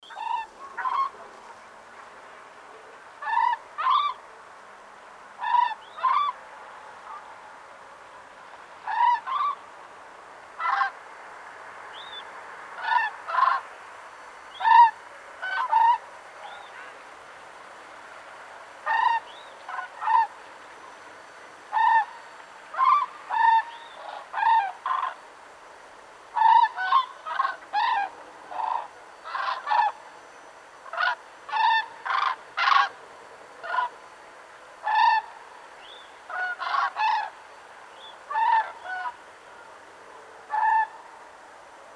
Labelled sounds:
Black-necked Crane (Grus nigricollis)
- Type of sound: call, flight call
- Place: Phobjika Valley, Wangdu Phodrang, Bhutan
- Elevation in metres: 2900
- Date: 2019-11-10 17:48
- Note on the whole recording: Most of the flock of 50 birds calling on and off, at rest and in flight, many refusing to fly into roost area ( a field pond). Now, almost indiscernible in remaining daylight. It is getting pretty cold too ... This one is worth listening to till the very end. Happy audio moments